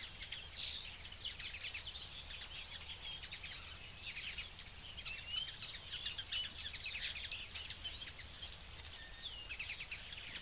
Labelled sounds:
Common Linnet (Linaria cannabina)